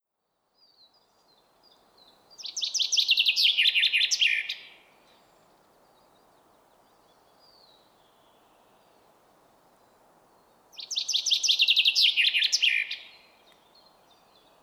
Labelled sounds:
Common Chaffinch (Fringilla coelebs)
- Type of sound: song
- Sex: male
- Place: Kalana, Hiiumaa vald, Hiiu maakond, Estonia
- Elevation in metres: 30
- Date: 2020-05-14 09:00